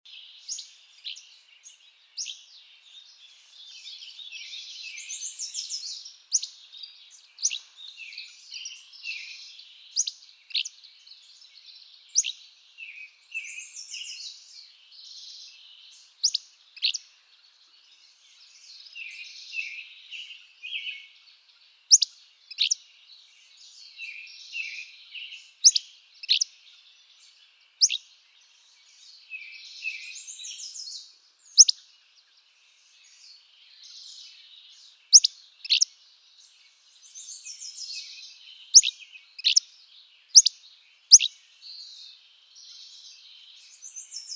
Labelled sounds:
Hammond's Flycatcher (Empidonax hammondii)
- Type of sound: call, song
- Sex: male
- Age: adult
- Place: Lower Penstemon CG, South Hills, Idaho, United States
- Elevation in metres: 2000
- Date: 2018-06-14 05:20
- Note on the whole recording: song, getting stronger a little way into the recording (best about 0:20 to 0:44); interval altered at 1:26, after which calls and then more song; from a high, exposed perch, 12 m up on a dead aspen